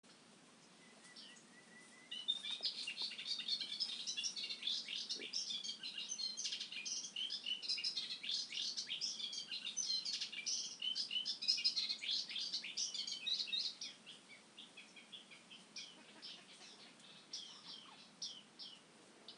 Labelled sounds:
Moustached Warbler (Acrocephalus melanopogon)
- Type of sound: song
- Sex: male
- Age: adult
- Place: Yeşilhisar, Kayseri, Turkey
- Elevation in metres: 1100
- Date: 2021-06-12 06:30